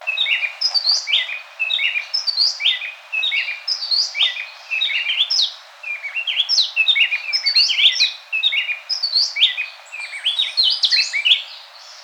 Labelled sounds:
Grey-breasted Wood Wren (Henicorhina leucophrys)
- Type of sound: song
- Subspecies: leucophrys
- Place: Cabañas San Isidro, Cosanga, Quijos, Napo, Ecuador
- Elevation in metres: 2100
- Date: 2002-11-17 00:00